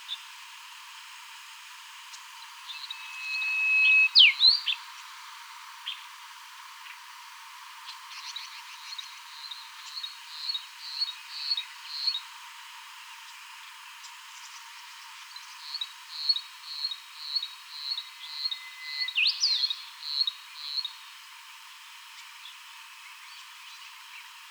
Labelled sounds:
Russet Bush Warbler (Locustella mandelli)
- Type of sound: song